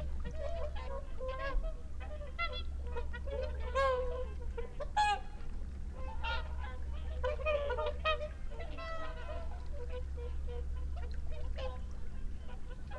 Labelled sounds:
Whooper Swan (Cygnus cygnus)